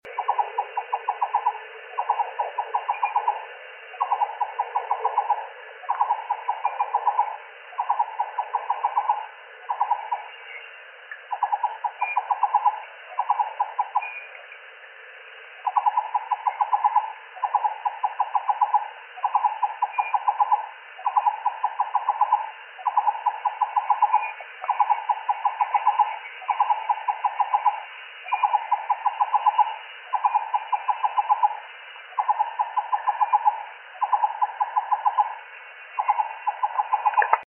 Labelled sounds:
Chinese Barbet (Psilopogon faber)
- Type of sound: call
- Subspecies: sini
- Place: Heishiding NR, Zhaoqing Shi, Guangdong Sheng, China
- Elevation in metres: 380
- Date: 2014-06-03 10:00